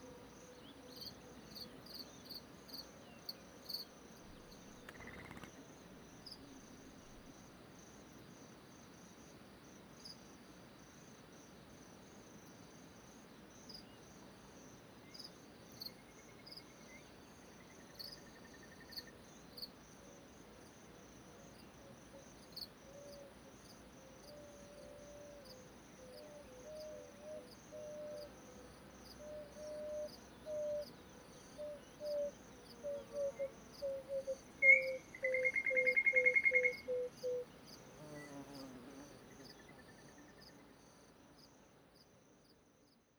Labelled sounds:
Black-billed Wood Dove (Turtur abyssinicus)
- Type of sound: song